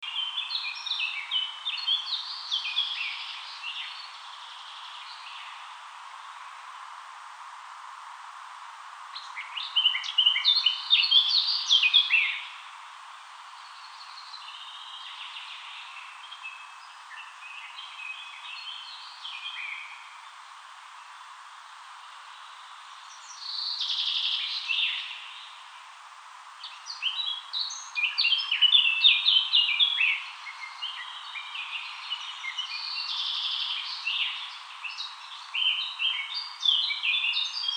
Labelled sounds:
Eurasian Blackcap (Sylvia atricapilla)
- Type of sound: song
- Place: Fischach (near Augsburg), Schwaben, Bayern, Germany
- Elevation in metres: 500
- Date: 2016-06-16 11:00
- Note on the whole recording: in a young beech wood (in mixed forest) -- sound was trapped .(hab.AA) ...vielen dank an 'katha u. max', die meinen recorder vorort brachten!